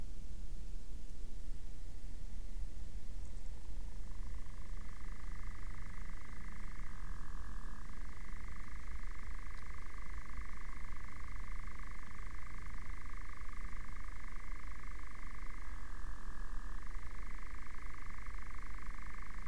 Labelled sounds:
European Nightjar (Caprimulgus europaeus)
- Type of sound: song
- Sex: male
- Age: adult
- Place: Bishops Wood, near Chipnall, Shropshire/Staffordshire, England, United Kingdom
- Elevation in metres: 140
- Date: 2020-05-29 00:00